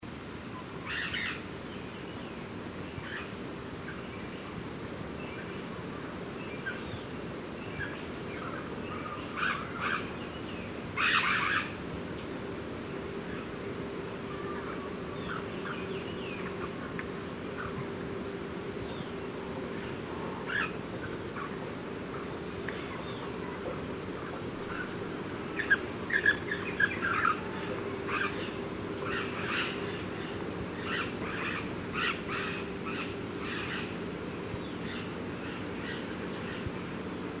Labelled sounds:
White-breasted Parakeet (Pyrrhura albipectus)
- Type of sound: call
- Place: Zamora-Chinchipe: Chinapinza at 1700 m, Ecuador
- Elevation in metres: 1700
- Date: 1990-09-19 7:40